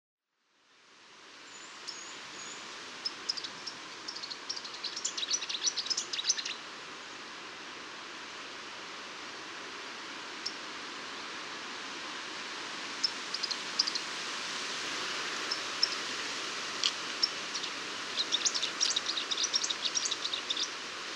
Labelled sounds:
Southern Hyliota (Hyliota australis)